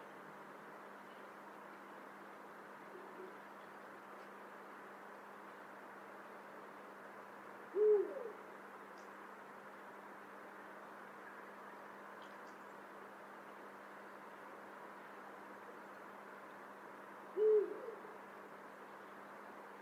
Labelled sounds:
Eurasian Eagle-Owl (Bubo bubo)